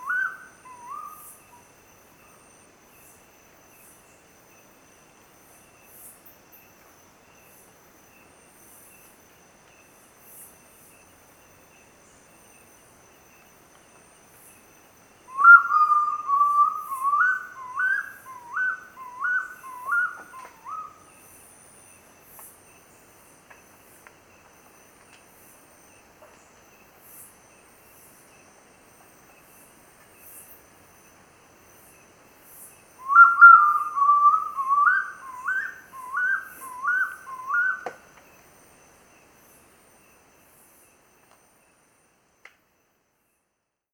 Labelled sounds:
Oriental Bay Owl (Phodilus badius)
- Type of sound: song